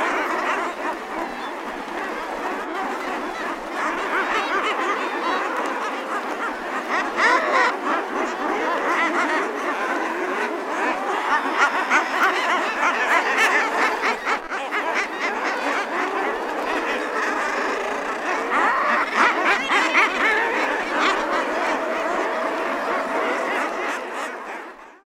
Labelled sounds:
Common Murre (Uria aalge)
- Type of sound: call